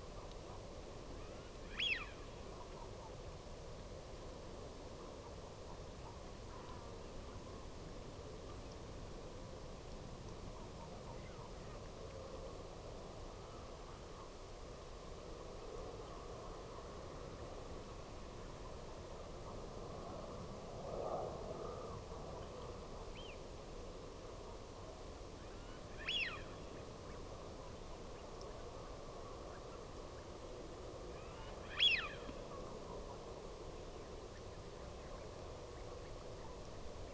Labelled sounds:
Eurasian Wigeon (Mareca penelope)
- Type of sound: call